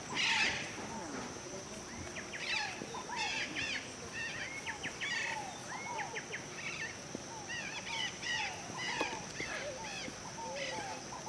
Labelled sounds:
Blue-winged Macaw (Primolius maracana)
- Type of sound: flight call
- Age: adult
- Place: Feliz Natal, Mato Grosso, Brazil
- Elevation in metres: 340
- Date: 2023-02-22 8:26
- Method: in the hand